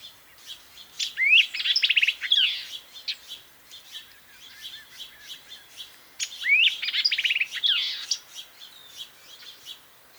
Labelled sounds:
White-eyed Vireo (Vireo griseus)
- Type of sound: song